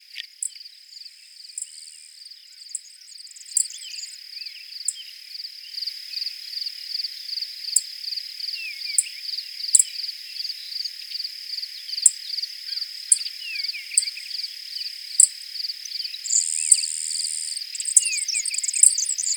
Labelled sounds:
Grasshopper Sparrow (Ammodramus savannarum)
- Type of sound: call, song
- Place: New Jersey (near Franklin Township), Somerset County, New Jersey, United States
- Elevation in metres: 30
- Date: 2017-06-16 09:00